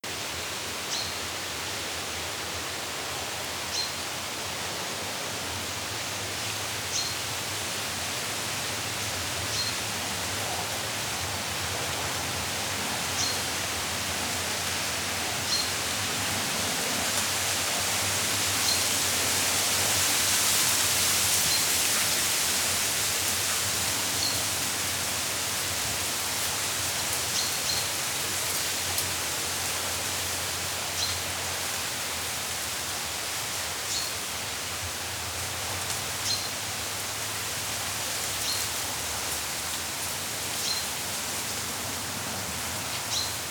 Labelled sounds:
Great Tit (Parus major)
- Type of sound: call
- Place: Santiago (near Tavira), Tavira, Faro, Portugal
- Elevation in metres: 10
- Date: 2018-10-12 15:25